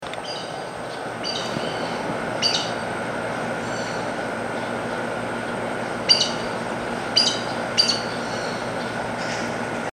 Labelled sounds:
Collared Aracari (Pteroglossus torquatus)
- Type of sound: call
- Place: La Selva, Sarapiqui, Heredia, Costa Rica
- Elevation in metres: 70
- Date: 2019-07-19 07:00